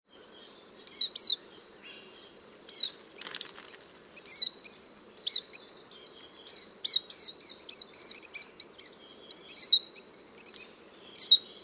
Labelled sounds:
Green-backed White-eye (Zosterops xanthochroa)
- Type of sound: call
- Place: Les Grandes Fongeres, Farino, New Caledonia, France
- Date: 2009-07-04